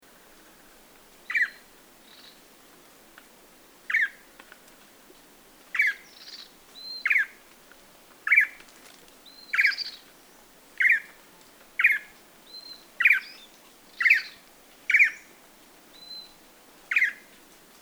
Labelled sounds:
Long-billed Wren (Cantorchilus longirostris)
- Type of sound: chamado
- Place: Sítio Sapupara, Maranguape-CE, Ceará, Brazil
- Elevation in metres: 100
- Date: 2016-06-03 09:20